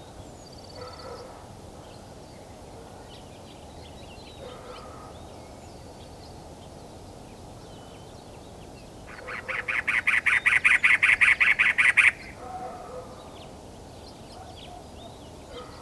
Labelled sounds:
Cactus Wren (Campylorhynchus brunneicapillus)